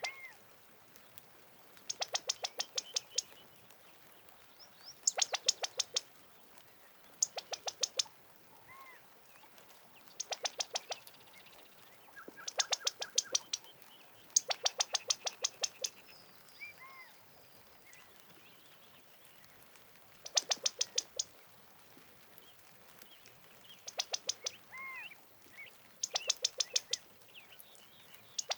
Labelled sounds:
California Quail (Callipepla californica)